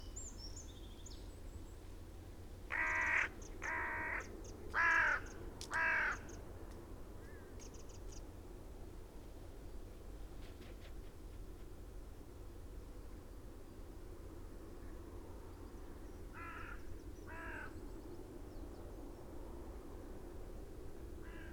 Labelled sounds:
Carrion Crow (Corvus corone)
- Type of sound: call
- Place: Ryedale District (near West Lutton), North Yorkshire, England, United Kingdom
- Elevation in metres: 100
- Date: 2015-10-26 08:37